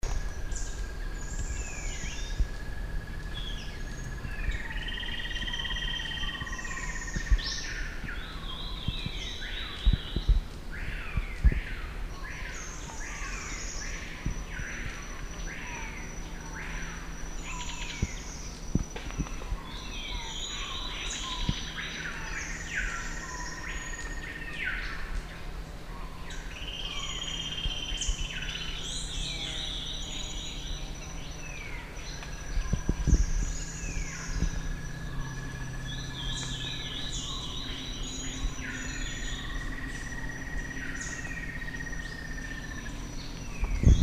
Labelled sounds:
White-necked Puffbird (Notharchus hyperrhynchus)
- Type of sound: song
- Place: Brazil Parauapebas, Para, Brazil
- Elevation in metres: 650
- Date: 2012-04-10 08:30